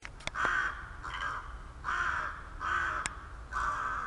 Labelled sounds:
Rook (Corvus frugilegus)
- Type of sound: call
- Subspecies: frugilegus
- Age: adult
- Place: Gmina Kęty (near Kęty), Powiat oświęcimski, Małopolskie, Poland
- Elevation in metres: 280
- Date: 2022-01-10 9:10
- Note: perching on a tree, recording made from my flat